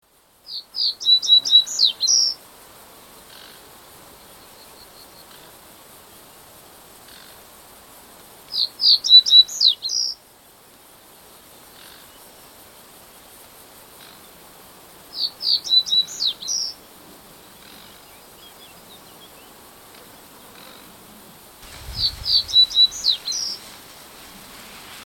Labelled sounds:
Common Reed Bunting (Emberiza schoeniclus)
- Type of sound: song
- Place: Ig, Iščica, Ljubljana, Slovenia
- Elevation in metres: 280
- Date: 2020-07-02 09:00